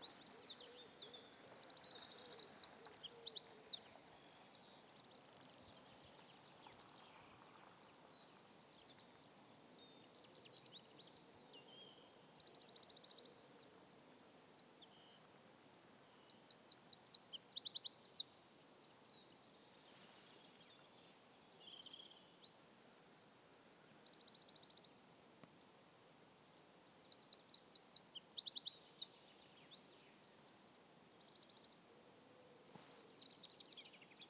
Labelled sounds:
Eurasian Wren (Troglodytes troglodytes)
- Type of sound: song